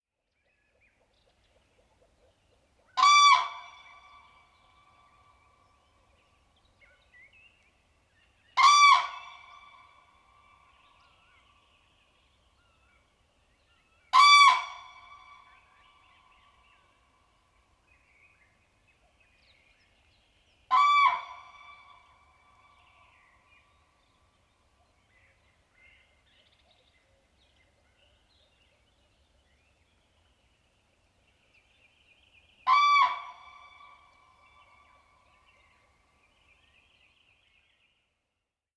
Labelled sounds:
Common Crane (Grus grus)
- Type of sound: call
- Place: Vithatten, Skellefteå, Västerbottens län, Sweden
- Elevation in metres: 320
- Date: 2019-05-21 22:00